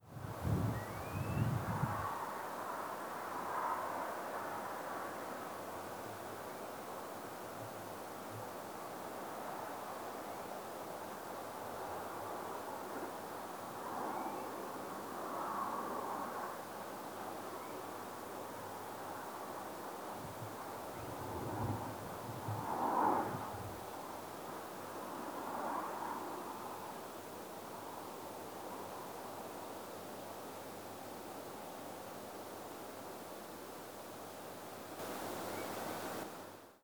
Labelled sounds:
Eurasian Curlew (Numenius arquata)
- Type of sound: call
- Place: MONT Route de Wibrin (near Mont-Houffalize), Luxembourg, Wallonie, Belgium
- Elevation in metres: 440
- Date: 2018-11-10 01:23